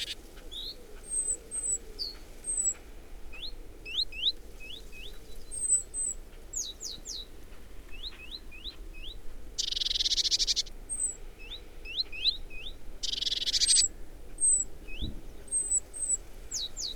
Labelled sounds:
Great Tit (Parus major)
- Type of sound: call